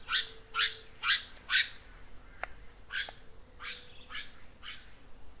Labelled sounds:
Red-rumped Cacique (Cacicus haemorrhous)
- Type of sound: flight call
- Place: Botucatu, São Paulo, Brazil
- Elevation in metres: 850
- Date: 2018-09-24 09:00